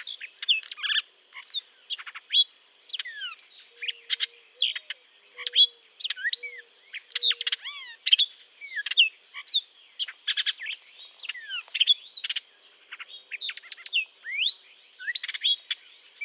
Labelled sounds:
Hooded Oriole (Icterus cucullatus)